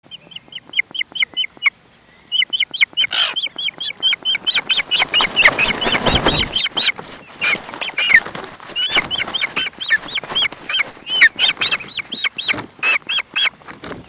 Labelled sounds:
Western Osprey (Pandion haliaetus)
- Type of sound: call
- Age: juvenile
- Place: Vorotynskiy rayon, Nizhegorodskaya oblast', Russian Federation
- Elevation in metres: 60
- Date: 2015-06-24 14:00